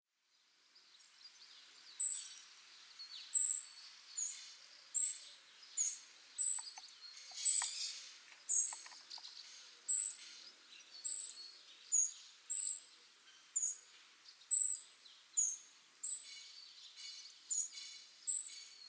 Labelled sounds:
Eurasian Wren (Troglodytes troglodytes)
- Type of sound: call
- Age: juvenile
- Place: Walheim, Baden-Württemberg, Germany
- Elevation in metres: 180
- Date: 2014-07-22
- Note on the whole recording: At least three Wrens, juvenile. Early morning in village